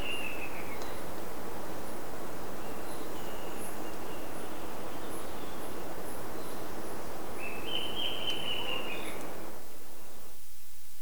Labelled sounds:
Parker's Antbird (Cercomacroides parkeri)
- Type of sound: song